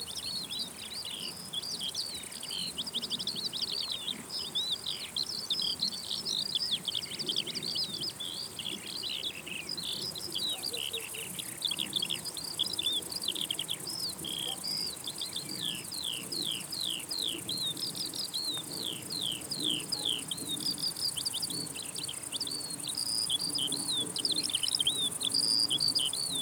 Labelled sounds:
Eurasian Skylark (Alauda arvensis)
- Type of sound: song